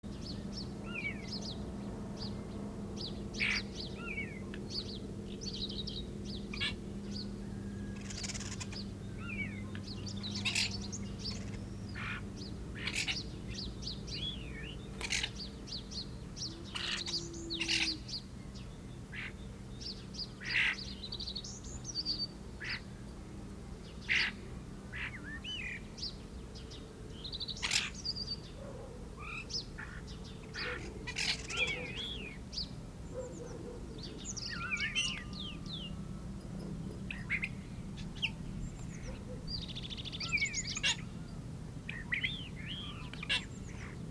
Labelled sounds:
Common Starling (Sturnus vulgaris)
- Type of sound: call, song
- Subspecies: purpurascens
- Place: Cəngəmiran, Lerik, Ardabil Province, Azerbaijan
- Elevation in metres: 1100
- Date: 2019-04-05 07:00